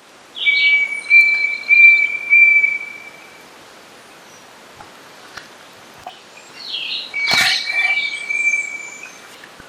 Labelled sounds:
Ringed Woodpecker (Celeus torquatus)
- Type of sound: song
- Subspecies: tinnunculus
- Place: Reserva Natural da Vale - Linhares, Espirito Santo, Brazil
- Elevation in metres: 70
- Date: 2019-10-18 7:33